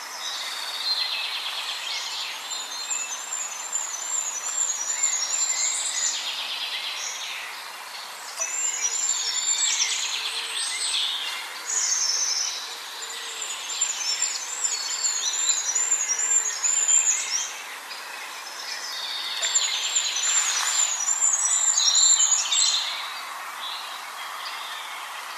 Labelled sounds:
Goldcrest (Regulus regulus)
- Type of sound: song